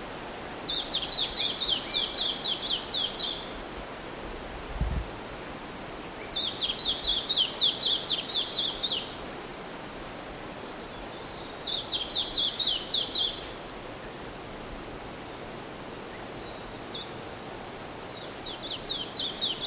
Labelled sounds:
Southern Yellow White-eye (Zosterops anderssoni)
- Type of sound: song